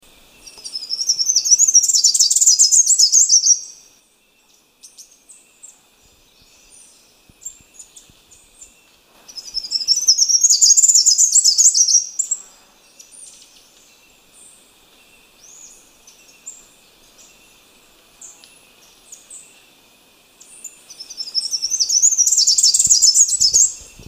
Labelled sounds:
Three-striped Warbler (Basileuterus tristriatus)
- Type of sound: song
- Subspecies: meridanus
- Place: La Azulita, Mérida, Venezuela
- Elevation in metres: 1500
- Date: 2009-02-05